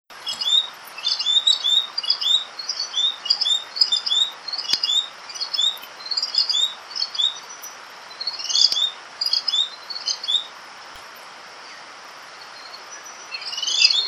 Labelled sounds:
Brown Jacamar (Brachygalba lugubris)
- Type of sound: song
- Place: Britânia, Goiás, Brazil
- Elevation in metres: 280
- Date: 2018-08-25 7:55